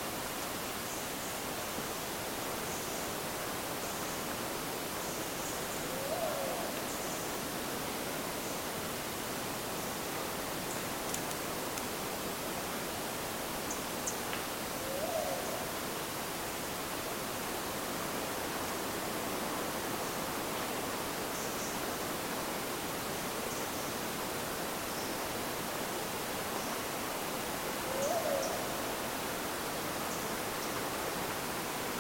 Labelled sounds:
African Wood Owl (Strix woodfordii)
- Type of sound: call